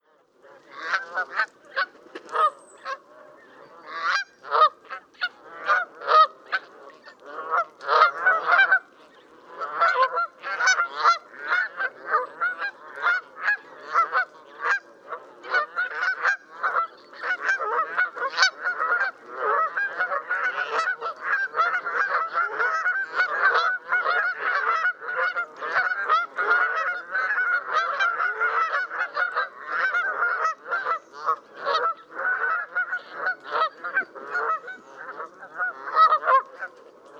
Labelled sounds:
Canada Goose (Branta canadensis)
- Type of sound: call
- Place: Norra Långsbo, Delsbo, Hälsingland, Sweden
- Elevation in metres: 40
- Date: 2020-10-27 08:38
- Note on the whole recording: Recorded: General observations: Around one hundred geese are resting in a bay of a larger lake. Recording remarks: According to NatureGuides (2020) the contact call is characteristic of a feeding flock and is softer and lower pitched than the flight call, compare e.g. with XC678320. Other distinguishable species: Sound classification and rendering: NatureGuides, 2020, Birds of Western Palearctic, AppStore Recording equipment: Dodotronic Hi-sound Stereo AOL Parabolic Microphone, Olympus LS-P4 recorder